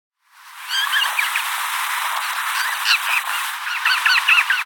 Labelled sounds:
Naretha Bluebonnet (Northiella narethae)
- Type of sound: call
- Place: Cocklebiddy-Rawlinna Rd, 110km N of Cocklebiddy, Australia
- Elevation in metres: 170
- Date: 2020-09-06 09:55
- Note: High pass filter applied. Group of six birds found in small soak/depression with green grass and a cluster of trees. Birds were moving between trees, and sometimes landing on the ground, chattering to each other